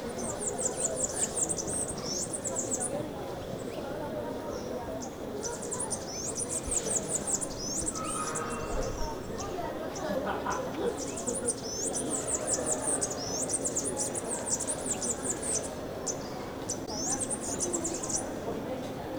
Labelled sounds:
Bananaquit (Coereba flaveola)